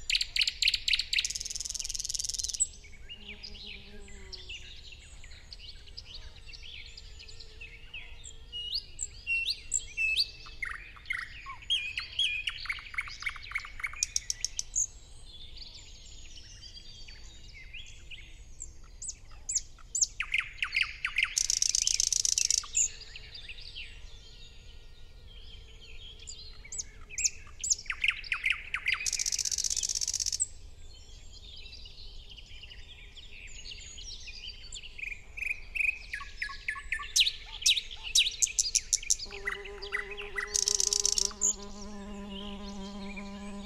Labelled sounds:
Thrush Nightingale (Luscinia luscinia)
- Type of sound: song